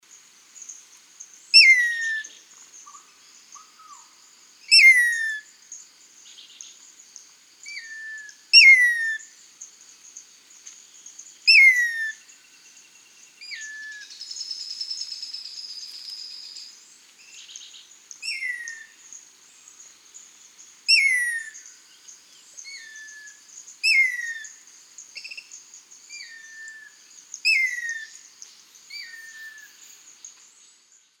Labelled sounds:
Rufous-tailed Attila (Attila phoenicurus)
- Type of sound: Call
- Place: Serra do Mar State Park. Santa Virgínia, Brazil
- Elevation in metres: 900
- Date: 2001-10-26 09:48
- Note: Rio Ipiranga trail. Two birds at edge of montane forest. This is Call A in our DVD-ROM 'Birds of Brazil'